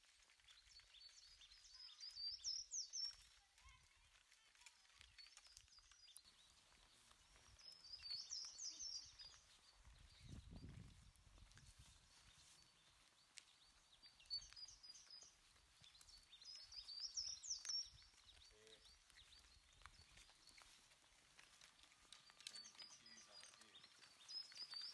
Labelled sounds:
Short-toed Treecreeper (Certhia brachydactyla)
- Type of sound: song
- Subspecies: dorotheae
- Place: Troodos Visitor Centre, Cyprus
- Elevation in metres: 1700
- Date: 2018-03-31 14:00